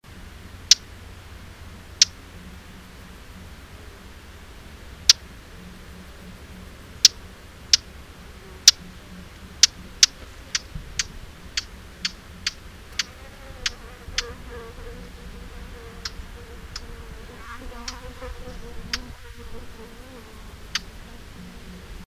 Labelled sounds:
Eurasian Blackcap (Sylvia atricapilla)
- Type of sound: call
- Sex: male
- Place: Krynica Morska, Nowy Dwór Gdański County, Pomeranian Voivodeship, Poland
- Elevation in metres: 10
- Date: 2013-09-06 13:56